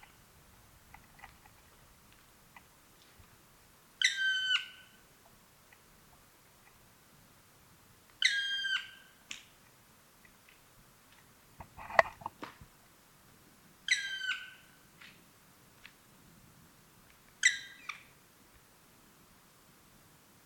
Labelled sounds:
Black Woodpecker (Dryocopus martius)